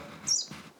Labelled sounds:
Greenish Warbler (Phylloscopus trochiloides)
- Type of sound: call
- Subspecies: viridanus
- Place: Schiermonnikoog, Schiermonnikoog, Friesland, Netherlands
- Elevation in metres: 0
- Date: 2018-09-01 09:00
- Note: Only noise reduction in Audacity. Bird 4-5m in poplars